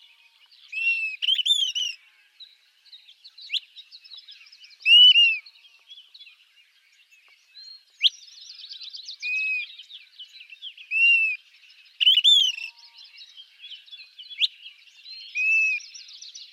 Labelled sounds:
Dusky-capped Flycatcher (Myiarchus tuberculifer)
- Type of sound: dawn song